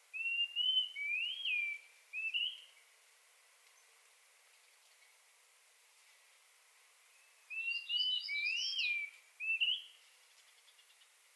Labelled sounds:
Greater Pewee (Contopus pertinax)